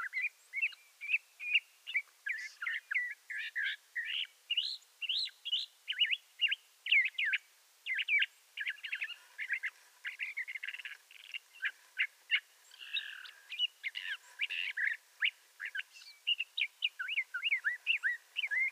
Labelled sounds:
Northern Mockingbird (Mimus polyglottos)
- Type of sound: song